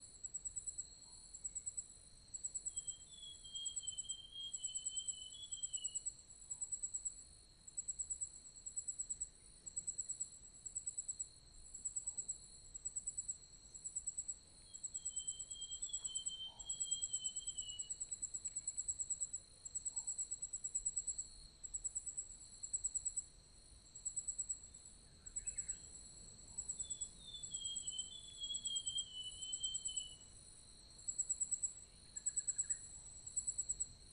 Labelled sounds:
Forest Scrub Robin (Cercotrichas leucosticta)
- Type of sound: song
- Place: Marshall, Mambah-Kaba, Margibi, Liberia
- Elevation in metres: 0
- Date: 2023-05-21 07:14